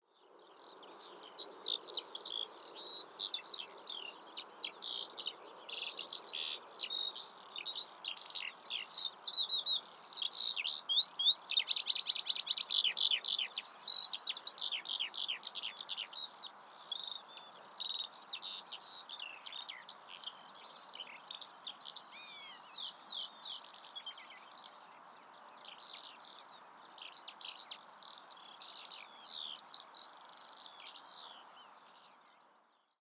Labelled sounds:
Eurasian Skylark (Alauda arvensis)
- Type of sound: song
- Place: Verneuil-en-Halatte, Oise, Hauts-de-France, France
- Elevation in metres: 80
- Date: 2021-05-07 08:45
- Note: High-pass filtered (1250Hz, 12dB). m10 + internal mics